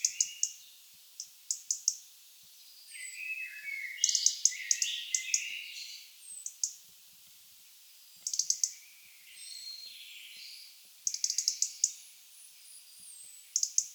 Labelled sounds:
European Robin (Erithacus rubecula)
- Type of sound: alarm call